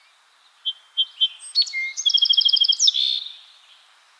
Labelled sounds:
Song Sparrow (Melospiza melodia)
- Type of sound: song
- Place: Colorado (near Hayden), Routt County, Colorado, United States
- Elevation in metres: 2000
- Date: 2017-06-02 07:38
- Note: This bird inserts into its song with a song element that reminds me of Eastern Towhee. In XC374117 I include a splice of just the "towhee" part of the song. Note that the three-part "towhee" part of the song here appears in the middle of the Song Sparrow's song; however, this particular Song Sparrow also put this "towhee" part of the song elsewhere in the song; consult XC374116 for a comparison